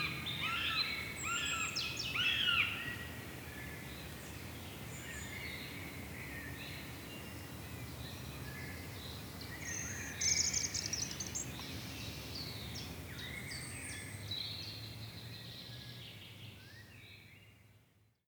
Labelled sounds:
Northern Goshawk (Accipiter gentilis)
- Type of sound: call